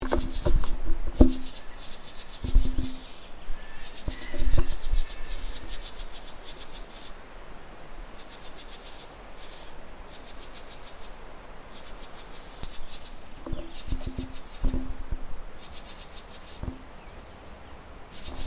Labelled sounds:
House Wren (Troglodytes aedon)
- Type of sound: call
- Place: Liborina, Antioquia, Colombia
- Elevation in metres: 440
- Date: 2017-06-19 07:30
- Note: A single male foraging along the bank of the Cauca river at riparian vegetation. Recording distance was 10 mters, The cut was edited at the end, also amplified ( 4 db)